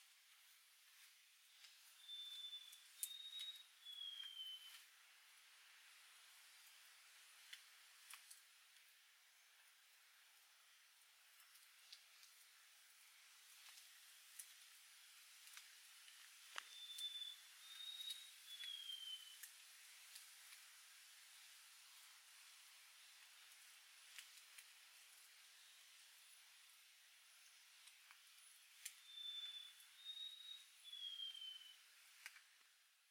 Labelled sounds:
Grey-headed Nigrita (Nigrita canicapillus)
- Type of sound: song
- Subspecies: emiliae
- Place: Libassa Ecolodge, Margibi, Liberia
- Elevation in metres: 10
- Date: 2015-05-31 13:30